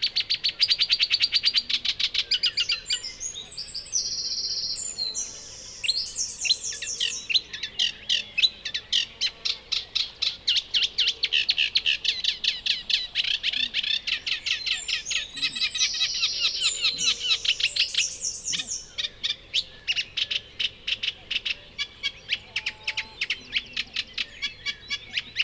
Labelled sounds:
Eurasian Reed Warbler (Acrocephalus scirpaceus)
- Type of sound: song